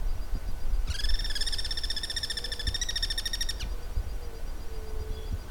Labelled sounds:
Guira Cuckoo (Guira guira)
- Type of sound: call
- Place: Victoria, Entre Ríos, Argentina
- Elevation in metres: 10
- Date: 2022-08-24 11:00
- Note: Vocalizando en un Salix humboltiana